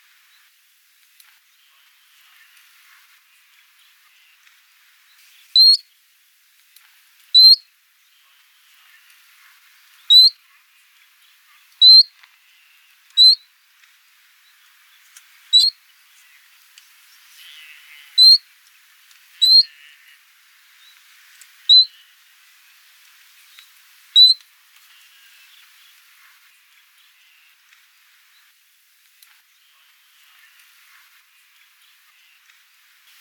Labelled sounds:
Galapagos Mockingbird (Mimus parvulus)
- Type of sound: call
- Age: adult
- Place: Isla Santa María (Floreana) (Cab. en Pto. Velasco Ibarra), San Cristobal, Islas Galápagos, Ecuador
- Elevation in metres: 110
- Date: 2023-06-22 07:30
- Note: Natural vocalizations of single individual perched on top of large boulder